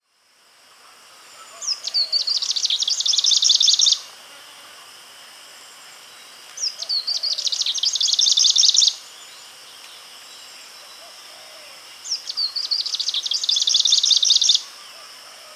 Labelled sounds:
Grey-breasted Prinia (Prinia hodgsonii)
- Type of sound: song
- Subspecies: erro
- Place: Huay Laeng Royal Project, Wiang Kaen District, Chiang Rai, Thailand
- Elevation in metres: 1000
- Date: 2023-05-21 08:44
- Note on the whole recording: Singing from 5m up atop the tallest bamboo stalk in the neighbourhood